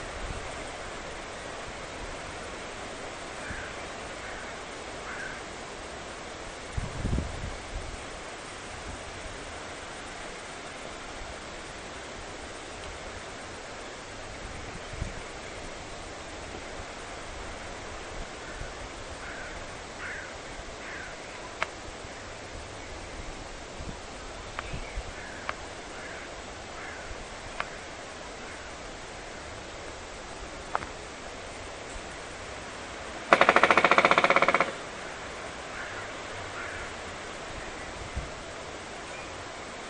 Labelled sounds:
Black Woodpecker (Dryocopus martius)
- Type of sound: drumming